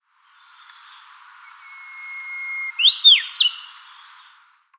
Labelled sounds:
Brown-flanked Bush Warbler (Horornis fortipes)
- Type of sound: song
- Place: Mount Victoria, Myanmar
- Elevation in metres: 1900
- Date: 2013-04-16 18:00